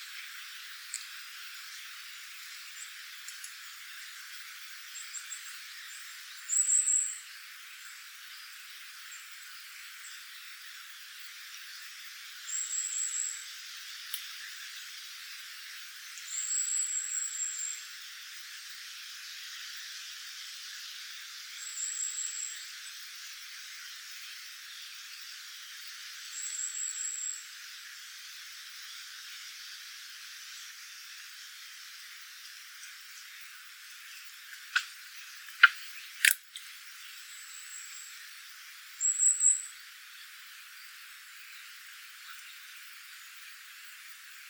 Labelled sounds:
Goldcrest (Regulus regulus)
- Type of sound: call